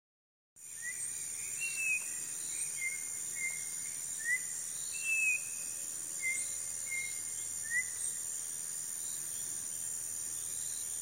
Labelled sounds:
Yellow-backed Oriole (Icterus chrysater)
- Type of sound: song
- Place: Colon, Provincia de Colón, Panama
- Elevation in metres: 30
- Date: 2017-05-21 05:30
- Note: Forest edge, just at the side of the road